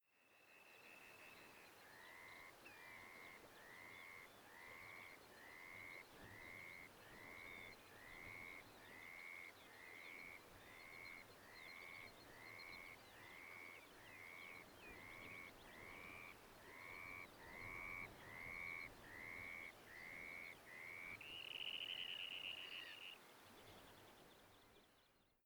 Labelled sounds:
Dunlin (Calidris alpina)
- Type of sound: flight call, song
- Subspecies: schinzii
- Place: Haeska, Matsalu National Park, Estonia
- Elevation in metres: 0
- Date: 2019-05-07 07:00
- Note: A breeding bird in display flight